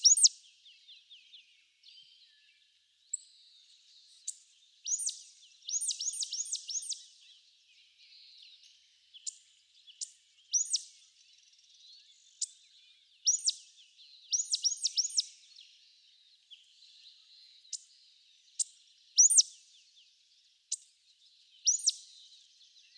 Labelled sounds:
Bridled Sparrow (Peucaea mystacalis)
- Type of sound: song